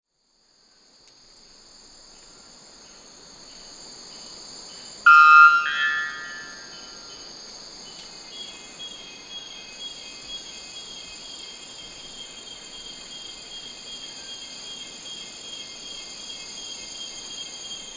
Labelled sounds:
White Bellbird (Procnias albus)
- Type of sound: song
- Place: Mont Itoupé, French Guiana
- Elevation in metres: 700
- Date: 2010-10-06